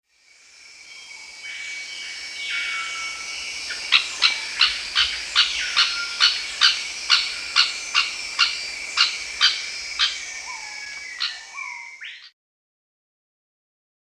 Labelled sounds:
Red-crowned Ant Tanager (Habia rubica)
- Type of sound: song
- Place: Sabalillo, Loreto, Peru
- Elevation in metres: 100